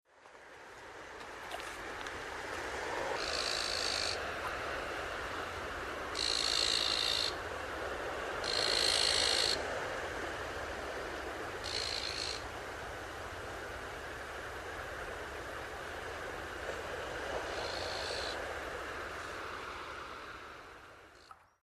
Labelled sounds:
Iberian Magpie (Cyanopica cooki)
- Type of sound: call
- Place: Praia Dona Ana (near Lagos), Faro, Portugal
- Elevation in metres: 0
- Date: 2019-08-27 06:34